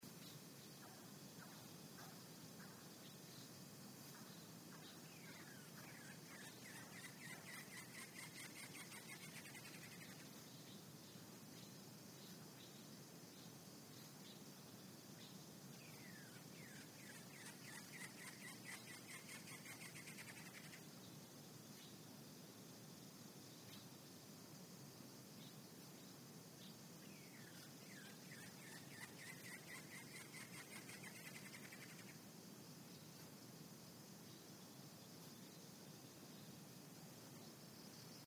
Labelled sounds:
Common Paradise Kingfisher (Tanysiptera galatea)
- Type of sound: song
- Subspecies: doris
- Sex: male
- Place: Morotai, nr Sidowa, North Maluku, Indonesia
- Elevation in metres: 70
- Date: 2014-09-08 04:48
- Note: Calling pre-dawn, Same individual as XC196640